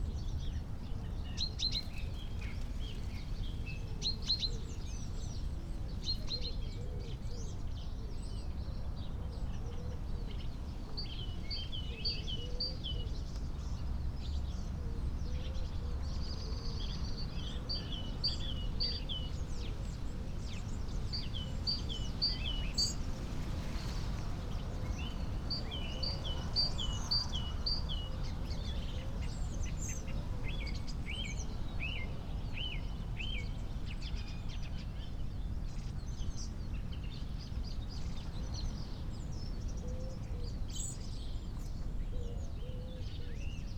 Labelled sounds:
Great Tit (Parus major)
- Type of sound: call, song
- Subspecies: newtoni
- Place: Ryedale District (near Helperthorpe), North Yorkshire, England, United Kingdom
- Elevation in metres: 80
- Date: 2024-02-04 08:46